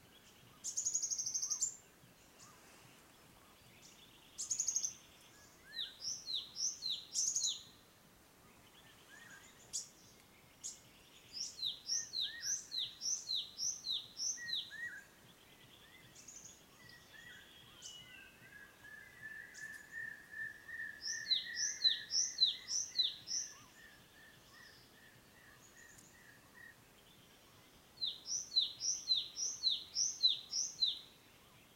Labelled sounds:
Green-backed Tit (Parus monticolus)
- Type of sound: call, song
- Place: Washelao village, Phek, Nagaland, India
- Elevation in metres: 1800
- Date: 2016-04-03 08:13